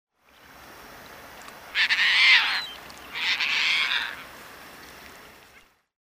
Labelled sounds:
Caspian Tern (Hydroprogne caspia)
- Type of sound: flight call
- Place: South Padre Is, Birding and Nature Center, Cameron County, Texas, United States
- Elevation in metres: 0
- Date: 2017-12-13 12:36